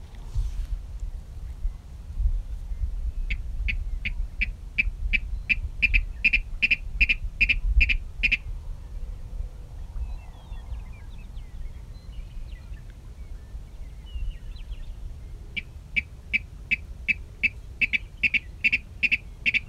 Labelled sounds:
Virginia Rail (Rallus limicola)
- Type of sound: call